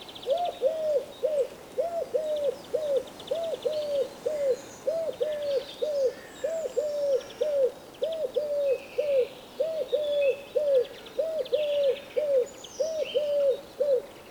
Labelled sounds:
Eurasian Collared Dove (Streptopelia decaocto)
- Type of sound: song
- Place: Gedser, Danmarksgade, Denmark
- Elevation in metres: 8
- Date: 2017-04-16 05:23